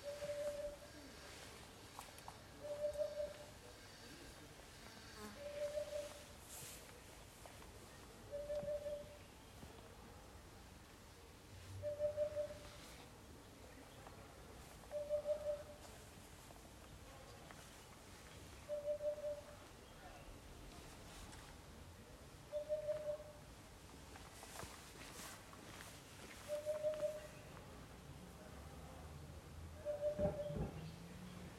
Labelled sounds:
Eurasian Hoopoe (Upupa epops)